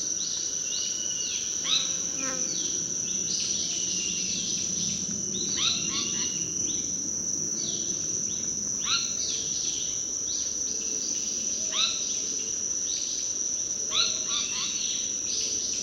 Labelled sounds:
Japanese Paradise Flycatcher (Terpsiphone atrocaudata)